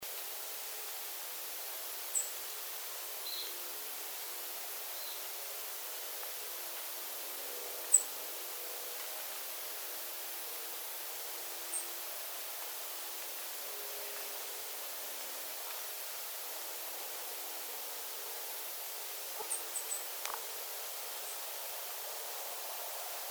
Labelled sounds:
Western Spindalis (Spindalis zena)
- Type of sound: call
- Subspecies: benedicti
- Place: S of Cozumel town, Cozumel Is., Quintana Roo, Mexico
- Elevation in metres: 9
- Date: 1999-12-04 07:25
- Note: 2-3 birds about 4 m up in midstory calling (naturally) while preening, flying at end (rapid series of notes)